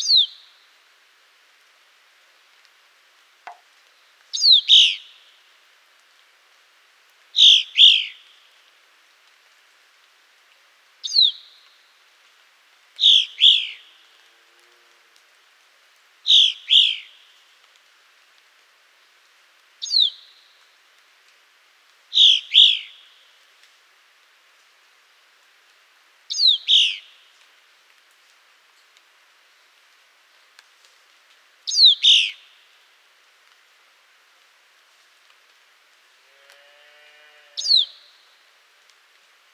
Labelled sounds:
Hooded Grosbeak (Hesperiphona abeillei)